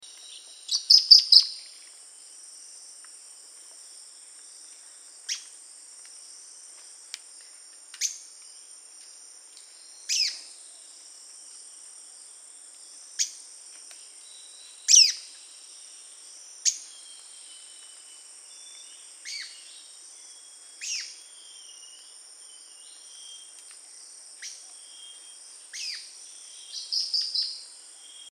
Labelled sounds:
Rufous-rumped Foliage-gleaner (Philydor erythrocercum)
- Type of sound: call, song
- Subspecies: lyra
- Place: Cristalino Jungle Lodge, MT, Brazil
- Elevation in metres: 250
- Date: 2009-09-24 07:10